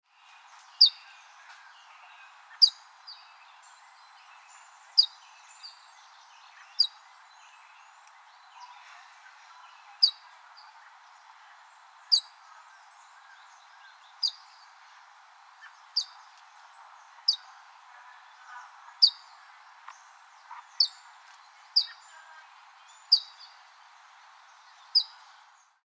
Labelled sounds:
Rufous-collared Sparrow (Zonotrichia capensis)
- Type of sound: call
- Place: SFF Otun-Quimbaya, Risaralda, Colombia
- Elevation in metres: 1880
- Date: 2014-02-12 09:15